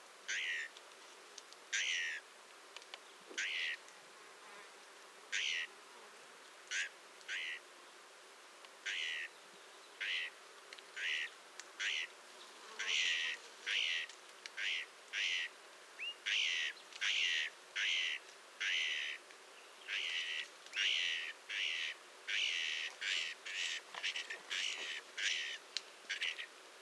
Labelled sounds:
Hooded Grosbeak (Hesperiphona abeillei)
- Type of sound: begging call